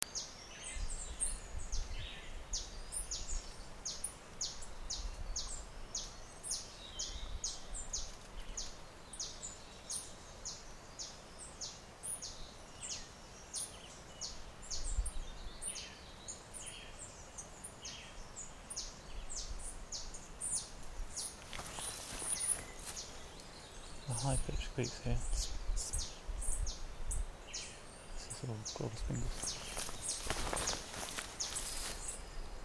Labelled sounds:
Common Bush Tanager (Chlorospingus flavopectus)
- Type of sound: call
- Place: Urpuma, Sandillani, PNN Cotapata, La Paz, Bolivia
- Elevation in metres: 1950